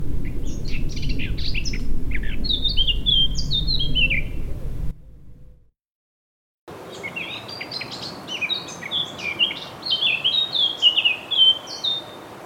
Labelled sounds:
Eurasian Blackcap (Sylvia atricapilla)
- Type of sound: song
- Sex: male
- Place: Bernissart, Hainaut, Wallonie, Belgium
- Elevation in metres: 30
- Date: 2021-07-27 11:30
- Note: Comparison of the same bird recorded with two micros from the same point . First strophe MixPre 3 + Telinga Pro 5 (signal -18dB) . Second Mixpre 3 + ME66 (Signal -9 dB). Both signals are amplified to 0dB, not filtered